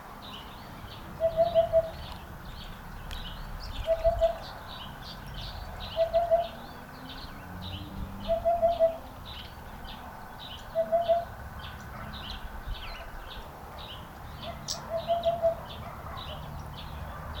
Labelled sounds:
African Hoopoe (Upupa africana)
- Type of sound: call
- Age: adult
- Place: Fleurdal, Bloemfontein, Free State, South Africa
- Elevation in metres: 1400
- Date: 2022-09-23 11:30